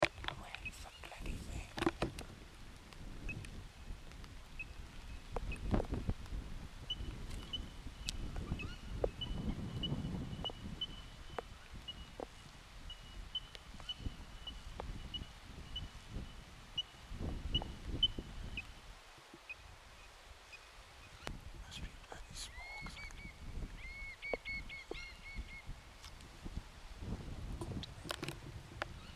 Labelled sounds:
Little Grebe (Tachybaptus ruficollis)
- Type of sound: alarm call, flight call, nocturnal flight call, sex uncert
- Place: Great Britain (near Walford), Herefordshire, England, United Kingdom
- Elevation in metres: 30
- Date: 2020-06-27 23:30